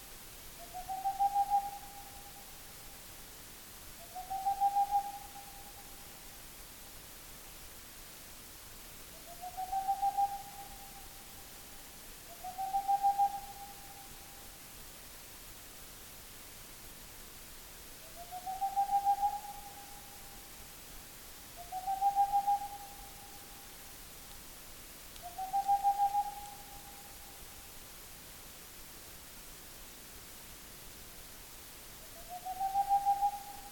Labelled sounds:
Boreal Owl (Aegolius funereus)
- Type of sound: song